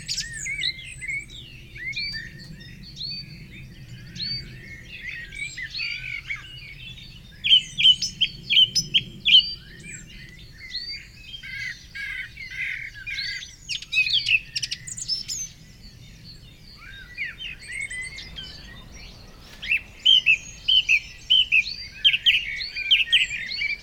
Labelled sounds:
Song Thrush (Turdus philomelos)
- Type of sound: song